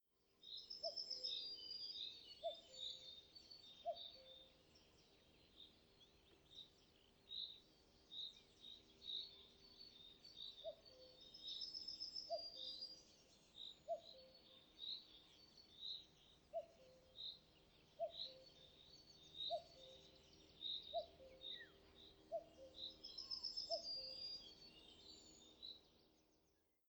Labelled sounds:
Common Cuckoo (Cuculus canorus)
- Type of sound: song
- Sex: male
- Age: adult
- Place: Gmina Drwinia, powiat bocheński, małopolskie, Poland
- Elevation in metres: 190
- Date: 2020-04-29 06:00